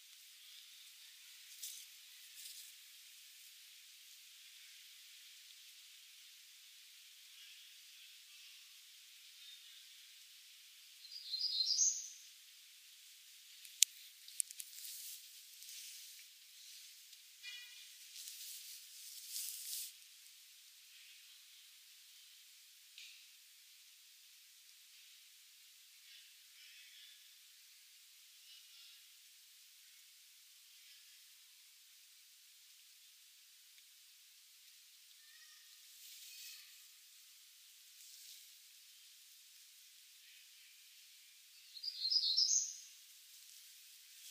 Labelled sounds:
Black-throated Grey Warbler (Setophaga nigrescens)
- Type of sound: song